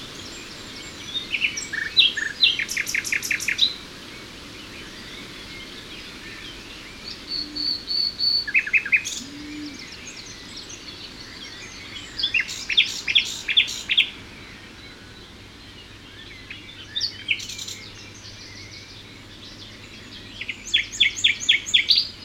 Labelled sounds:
Common Nightingale (Luscinia megarhynchos)
- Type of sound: song